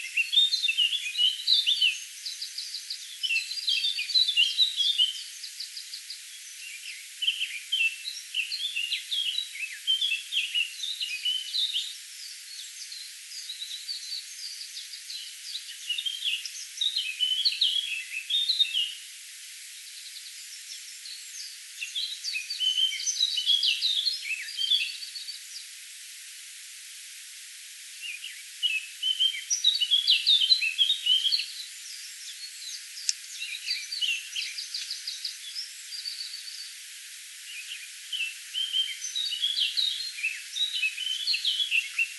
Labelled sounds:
Eurasian Blackcap (Sylvia atricapilla)
- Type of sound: song